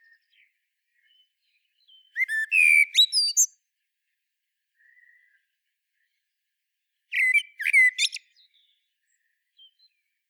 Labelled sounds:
Common Blackbird (Turdus merula)
- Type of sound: song